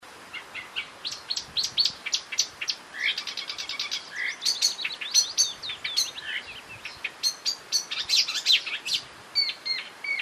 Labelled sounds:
Marsh Warbler (Acrocephalus palustris)
- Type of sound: song
- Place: Lindås, Hordaland, Norway
- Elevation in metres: 40
- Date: 2014-05-29 10:30